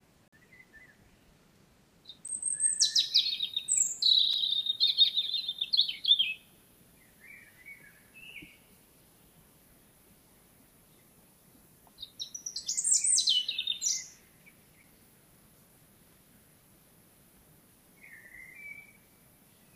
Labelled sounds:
European Robin (Erithacus rubecula)
- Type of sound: song
- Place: Oder-Spree (near Storkow (Mark)), Brandenburg, Germany
- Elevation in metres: 40
- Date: 2015-07-16 04:30